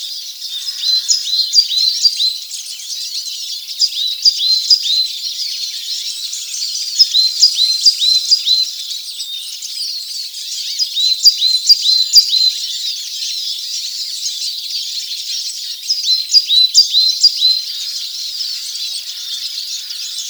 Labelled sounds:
Coal Tit (Periparus ater)
- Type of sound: song